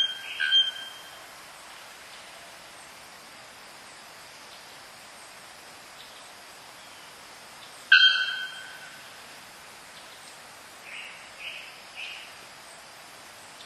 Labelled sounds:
Bare-throated Bellbird (Procnias nudicollis)
- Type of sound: song